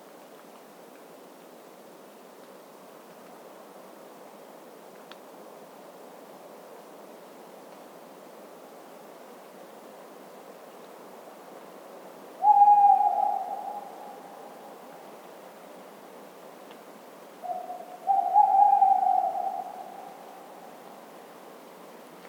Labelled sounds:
Tawny Owl (Strix aluco)
- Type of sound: song